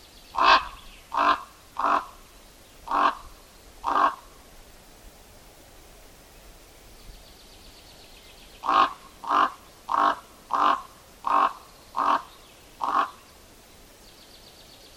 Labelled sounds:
Northern Raven (Corvus corax)
- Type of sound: call